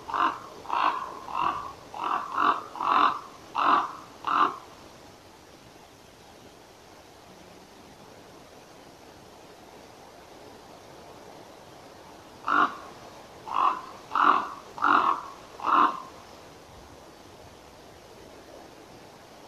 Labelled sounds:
Northern Raven (Corvus corax)
- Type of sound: call